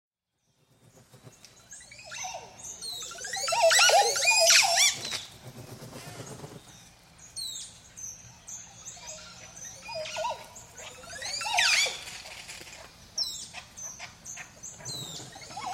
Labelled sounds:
Montezuma Oropendola (Psarocolius montezuma)
- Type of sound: call
- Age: adult
- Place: Turrialba, Turrialba, Provincia de Cartago, Costa Rica
- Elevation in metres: 650
- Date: 2018-03-02 05:30
- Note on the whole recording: small nesting colony